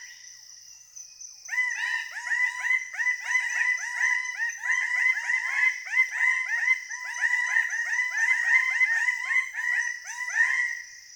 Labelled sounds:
Red Bird-of-paradise (Paradisaea rubra)
- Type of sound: song